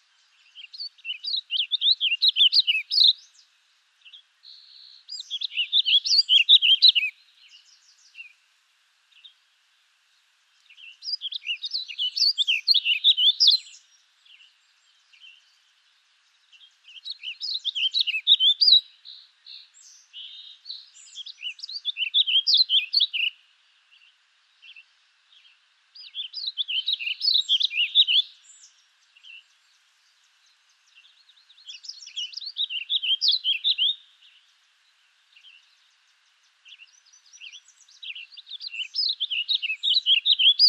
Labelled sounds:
Warbling Vireo (Vireo gilvus)
- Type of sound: song